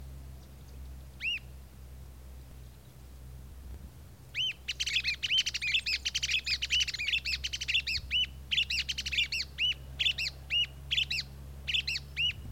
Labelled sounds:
Lesser Wagtail-Tyrant (Stigmatura napensis)
- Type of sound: call, song
- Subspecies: bahiae
- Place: Poções, Bahia, Brazil
- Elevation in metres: 750
- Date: 2017-07-01 10:00